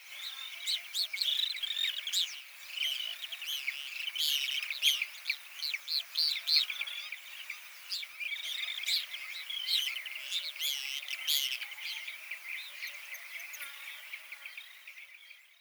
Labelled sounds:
Horus Swift (Apus horus)
- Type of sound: call
- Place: Gamadji Sare, Podor, Senegal
- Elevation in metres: 10
- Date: 2018-10-05 08:45